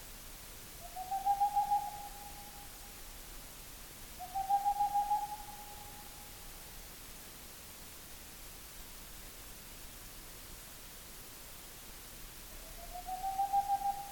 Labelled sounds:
Boreal Owl (Aegolius funereus)
- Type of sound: song